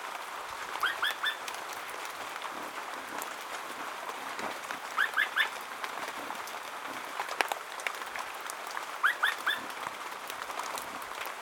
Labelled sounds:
Blackish Tapaculo (Scytalopus latrans)
- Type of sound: call